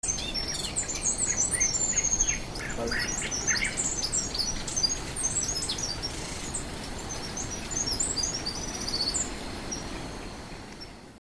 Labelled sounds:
Blue-headed Sunbird (Cyanomitra alinae)
- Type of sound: call
- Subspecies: tanganjicae
- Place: Kibira Forest NP (Teza), Burundi
- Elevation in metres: 2400
- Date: 2011-02-06 09:20
- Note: Subsong? Syn. Nectarinia alinae